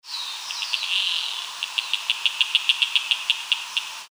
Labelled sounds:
Rufous-tailed Plantcutter (Phytotoma rara)
- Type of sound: call
- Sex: male
- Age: adult
- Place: Ñuñoa, Santiago, Región Metropolitana, Chile
- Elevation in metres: 550
- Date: 2020-08-30 18:00